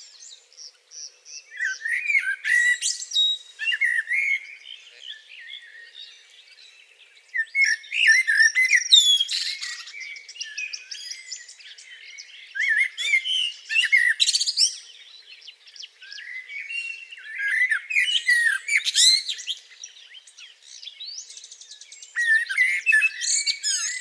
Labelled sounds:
Common Blackbird (Turdus merula)
- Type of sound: song